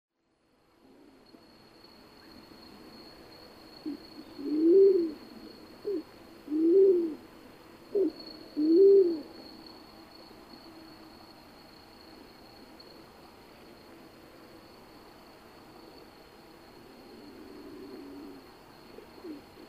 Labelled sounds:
Scaled Pigeon (Patagioenas speciosa)
- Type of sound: song
- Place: Reserva La Serrana, municipio de Anori, Antioquia, Colombia
- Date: 2000-06-06